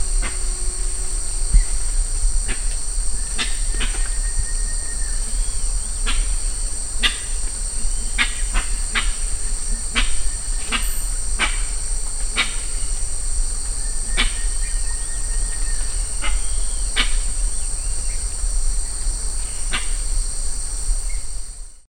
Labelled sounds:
Pale-winged Trumpeter (Psophia leucoptera)
- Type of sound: call